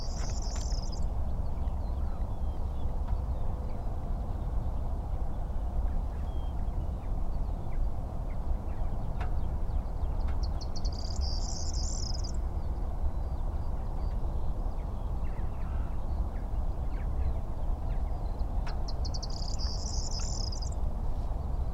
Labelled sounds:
Corn Bunting (Emberiza calandra)
- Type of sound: song
- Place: Saint-Martin-de-Crau, Bouches-du-Rhône, Provence-Alpes-Côte d'Azur, France
- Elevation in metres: 10
- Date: 2015-04-09 07:00